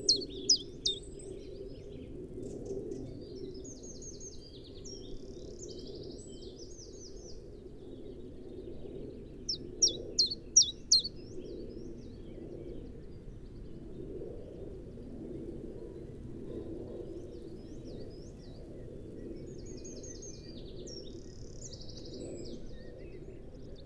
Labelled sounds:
Common Chiffchaff (Phylloscopus collybita)
- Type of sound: song